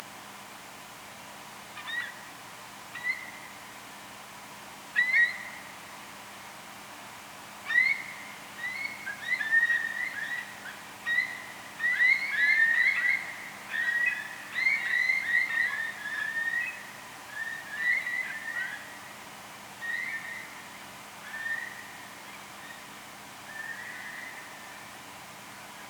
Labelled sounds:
Eurasian Curlew (Numenius arquata)
- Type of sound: nocturnal flight call
- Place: Skanörs södra stadspark, Vellinge Municipality, Skåne län, Sweden
- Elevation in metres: 0
- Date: 2021-04-20 02:45